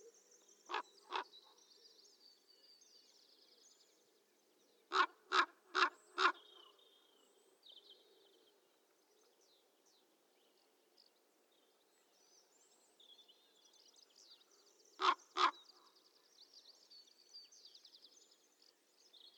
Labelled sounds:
Northern Raven (Corvus corax)
- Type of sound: call